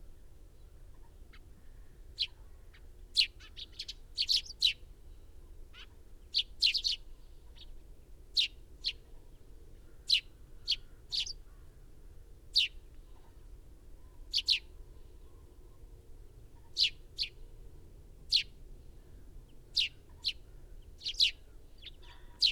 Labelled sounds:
Eurasian Tree Sparrow (Passer montanus)
- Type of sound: call